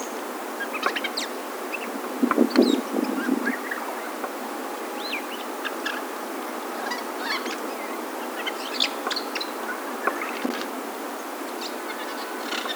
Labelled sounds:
Sichuan Jay (Perisoreus internigrans)